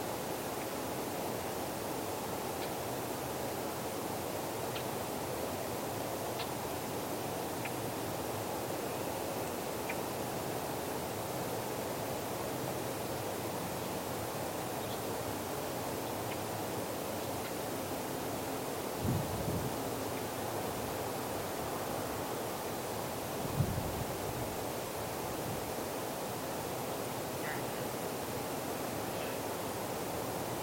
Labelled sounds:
Red-winged Blackbird (Agelaius phoeniceus)
- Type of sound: call